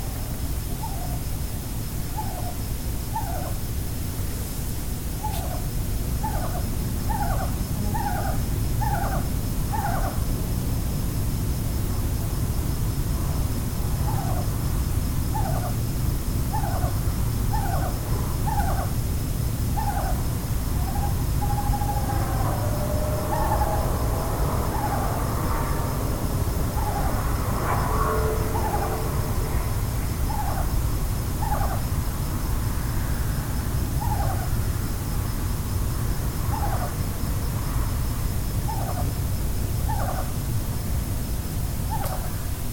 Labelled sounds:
Western Screech Owl (Megascops kennicottii)
- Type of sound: call
- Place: Saratoga, Santa Clara County, California, United States
- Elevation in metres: 100
- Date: 2018-06-20 01:15